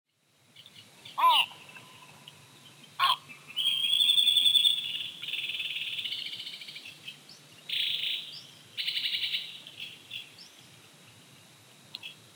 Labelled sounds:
Eurasian Bittern (Botaurus stellaris)
- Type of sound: flight call
- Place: Engures ezers, Latvia
- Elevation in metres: 0
- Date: 2015-06-21 23:28
- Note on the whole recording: Some 10 calls in flight. Sounds like several individuals. Amplified. Recorded from webcam Bittern (Lielais dumpis), Lake Engure (N), Latvia